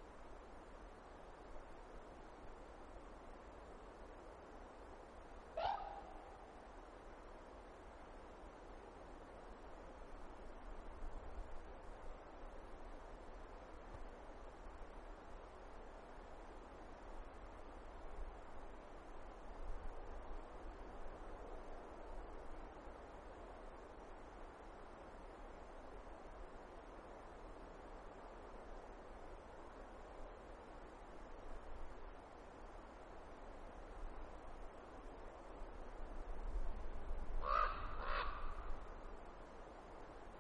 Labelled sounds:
Northern Raven (Corvus corax)
- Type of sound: call